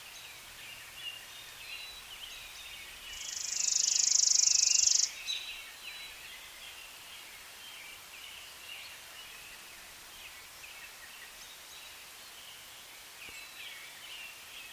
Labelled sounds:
Chipping Sparrow (Spizella passerina)